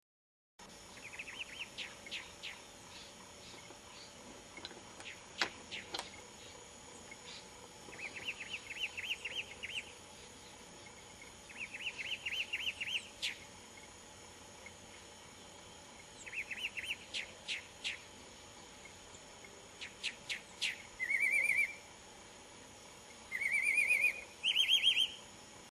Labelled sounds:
Chalk-browed Mockingbird (Mimus saturninus)
- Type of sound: song
- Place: Minas, Uruguay
- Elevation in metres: 00
- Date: 2006-08-31 15:53